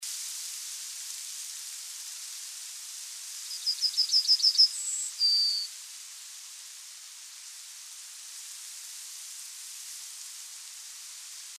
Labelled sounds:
Yellowhammer (Emberiza citrinella)
- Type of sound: song, subsong
- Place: Brandenburg, Döberitzer Heide, E, Germany
- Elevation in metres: 40
- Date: 2022-07-22 12:43